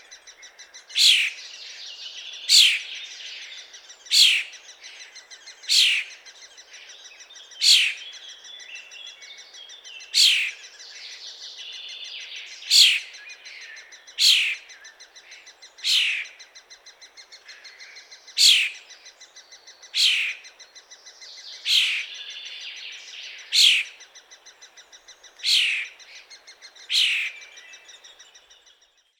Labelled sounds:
Common Starling (Sturnus vulgaris)